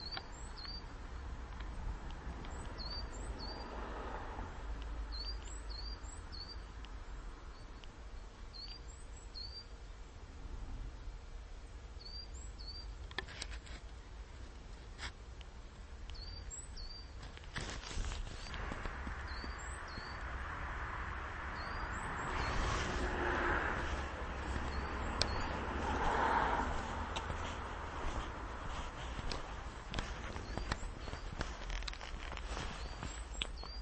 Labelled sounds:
Coal Tit (Periparus ater)
- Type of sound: call